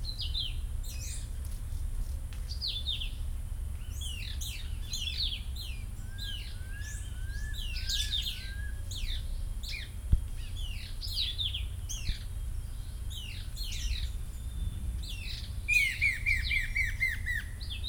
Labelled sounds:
Golden-collared Manakin (Manacus vitellinus)
- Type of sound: song